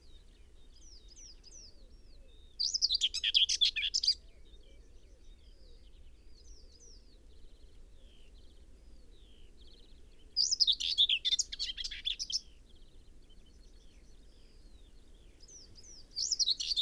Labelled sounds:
Common Whitethroat (Curruca communis)
- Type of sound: song
- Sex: male
- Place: Ryedale District (near West Lutton), North Yorkshire, England, United Kingdom
- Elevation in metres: 100
- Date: 2015-05-24 06:46